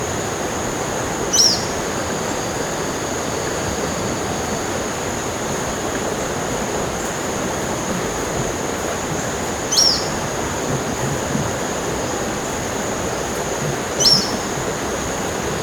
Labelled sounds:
Social Flycatcher (Myiozetetes similis)
- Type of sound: song
- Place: PP Urugua-i, Misiones, Argentina
- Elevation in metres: 320
- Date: 2019-04-02 13:00